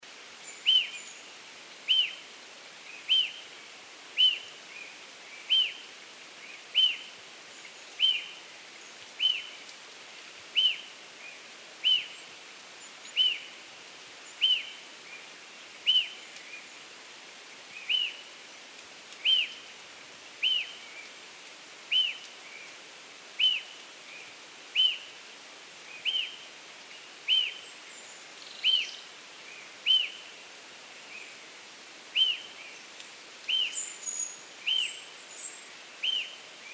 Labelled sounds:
Chilean Elaenia (Elaenia chilensis)
- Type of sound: alarm call, call
- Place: Río Lenca, Parque Nacional Alerce Andino, Llanquihue, Los Lagos, Chile
- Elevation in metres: 170
- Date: 2020-02-25 16:51
- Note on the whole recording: DCB 799-1a